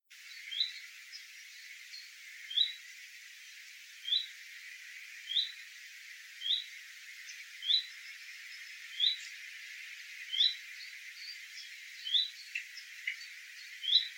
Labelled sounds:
Common Redstart (Phoenicurus phoenicurus)
- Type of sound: call
- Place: Ludwigsburg (near Korntal-Münchingen), Stuttgart, Baden-Württemberg, Germany
- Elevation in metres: 320
- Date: 2021-07-15 10:00